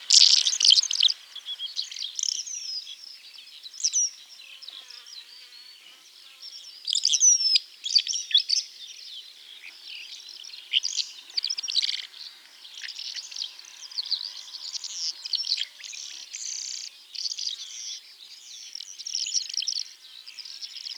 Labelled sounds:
Calandra Lark (Melanocorypha calandra)
- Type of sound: flight call
- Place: Saint-Martin-de-Crau, Bouches-du-Rhône, Provence-Alpes-Côte d'Azur, France
- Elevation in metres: 20
- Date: 2018-04-14 08:00